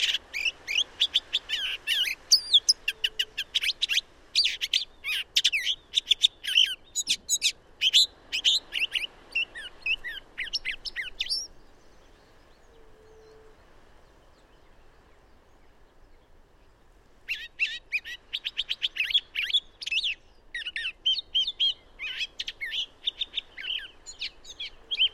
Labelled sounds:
Curve-billed Thrasher (Toxostoma curvirostre)
- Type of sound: song